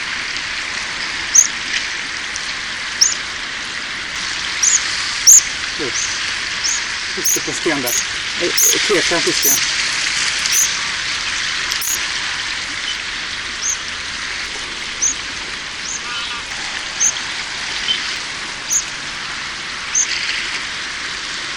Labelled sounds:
Water Pipit (Anthus spinoletta)
- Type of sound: call
- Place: Lerhamn, Sweden
- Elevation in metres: 0
- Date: 2021-10-31 15:52
- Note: Calls from bird standing on rock